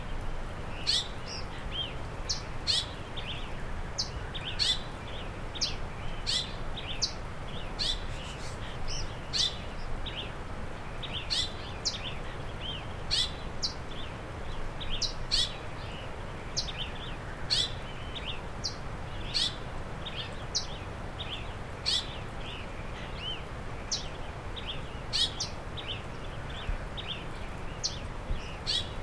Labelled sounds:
Austral Thrush (Turdus falcklandii)
- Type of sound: call
- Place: PN Lago Puelo, Chubut, Argentina
- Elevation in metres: 190
- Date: 2012-01-24 00:00